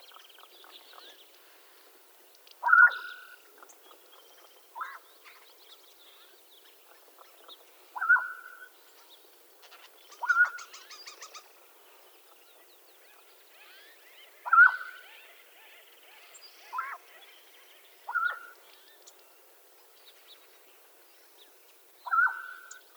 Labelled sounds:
Mountain Quail (Oreortyx pictus)